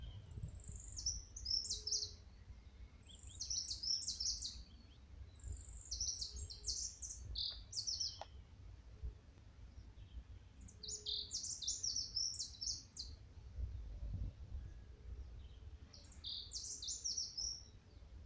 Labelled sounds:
Saffron Finch (Sicalis flaveola)
- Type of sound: song
- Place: Departamento de Paysandú, Uruguay
- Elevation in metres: 10
- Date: 2019-11-29 16:00